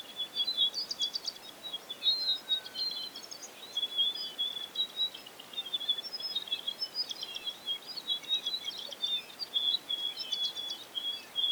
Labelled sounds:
Melodious Lark (Mirafra cheniana)